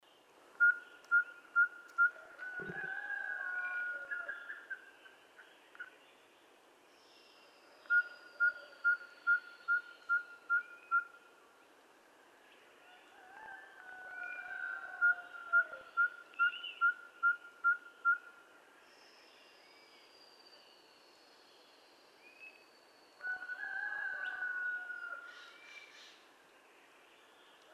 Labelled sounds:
Colima Pygmy Owl (Glaucidium palmarum)
- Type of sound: song
- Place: Rancho Santa Barbara, Sonora, Mexico
- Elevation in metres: 1300
- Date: 2018-05-11 05:09
- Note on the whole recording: not seen; seemed to move off a little during the recording